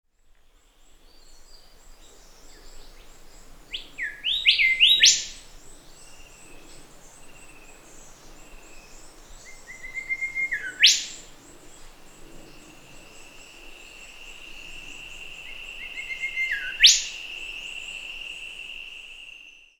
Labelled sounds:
Australian Golden Whistler (Pachycephala pectoralis)
- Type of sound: song
- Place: Lamington National Park (near O'reilly), Queensland, Australia
- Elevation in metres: 900
- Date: 2012-12-20 08:00